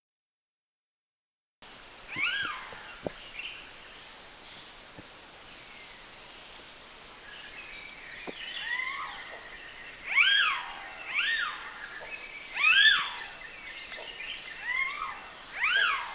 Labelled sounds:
Banded Broadbill (Eurylaimus javanicus)
- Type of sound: call
- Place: Kaeng Krachan National Park, Phetchaburi, Thailand
- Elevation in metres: 440
- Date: 2022-07-04 07:00